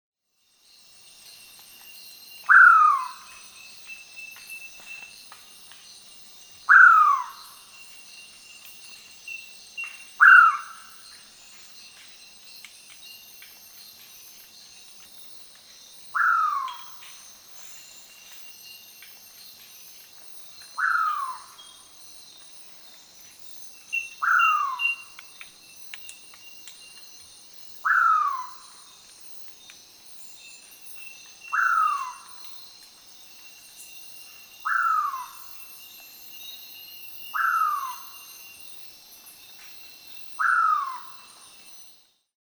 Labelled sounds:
Ocellated Poorwill (Nyctiphrynus ocellatus)
- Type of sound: song
- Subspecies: ocellatus
- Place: Cristalino Jungle Lodge, MT, Brazil
- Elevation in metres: 200
- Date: 2011-08-11 20:40
- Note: Natural vocalization. Bird moved 3 strophes into cut